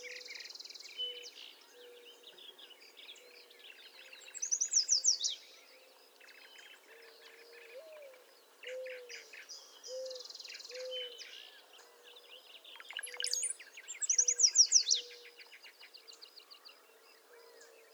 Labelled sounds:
Brown-headed Cowbird (Molothrus ater)